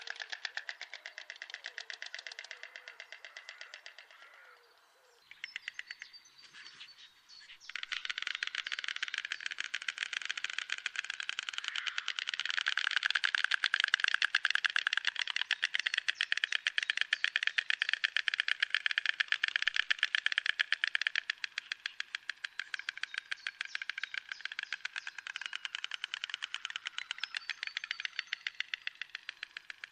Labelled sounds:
White Stork (Ciconia ciconia)
- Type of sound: Bill clapping